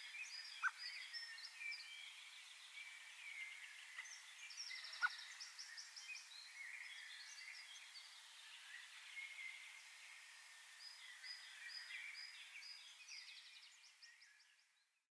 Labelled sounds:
Common Blackbird (Turdus merula)